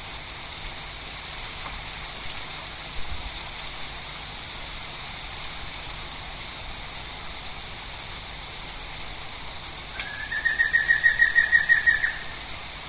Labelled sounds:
Giant Antshrike (Batara cinerea)
- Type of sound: call